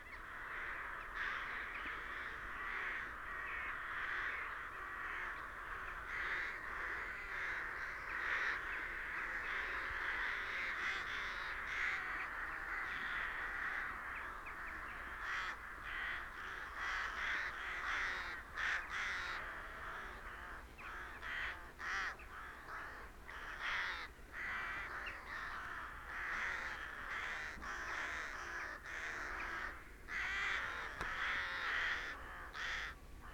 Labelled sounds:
Rook (Corvus frugilegus)
- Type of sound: call, flight call
- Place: Ryedale District (near Helperthorpe), North Yorkshire, England, United Kingdom
- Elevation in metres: 80
- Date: 2015-12-13 08:22
- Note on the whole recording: Rook flock calls ... not filtered ... parabolic